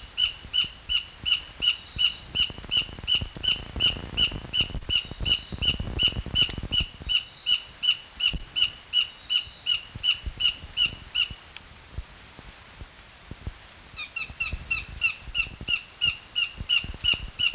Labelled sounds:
Choco Tapaculo (Scytalopus chocoensis)
- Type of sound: song